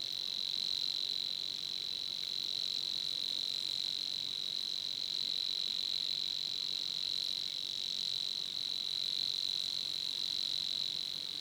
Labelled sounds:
Savi's Warbler (Locustella luscinioides)
- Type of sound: song